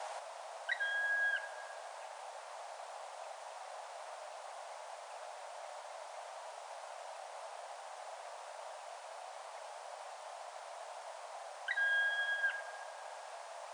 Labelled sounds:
Black Woodpecker (Dryocopus martius)
- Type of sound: call
- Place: Siebentischwald, Augsburg, Bavarian Swabia, Bavaria(katta 1), Germany
- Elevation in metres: 500
- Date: 2016-02-11 16:00
- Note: "territoral call" -- in mixed forest -- sound was trapped